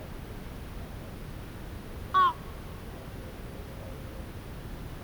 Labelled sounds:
Eurasian Bittern (Botaurus stellaris)
- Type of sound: nocturnal flight call
- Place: Gmina Kowal (near Stawek), włocławski, Kujawsko-Pomorskie, Poland
- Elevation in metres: 70
- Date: 2020-09-19 04:00